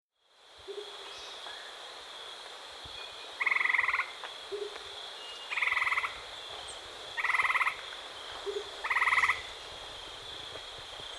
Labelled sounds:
White-crowned Tapaculo (Scytalopus atratus)
- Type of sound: song
- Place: Bosque Bremen, Quindio, Colombia
- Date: 2010-01-03 09:00